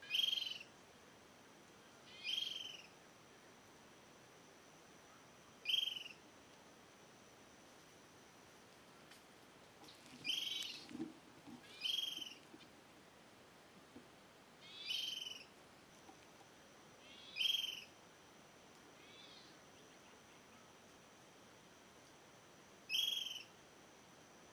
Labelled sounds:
Short-crested Flycatcher (Myiarchus ferox)
- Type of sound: call
- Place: Condomínio Mansões do Araguaia - Nova Crixás, Goiás, Brazil
- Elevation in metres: 240
- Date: 2023-10-14 15:51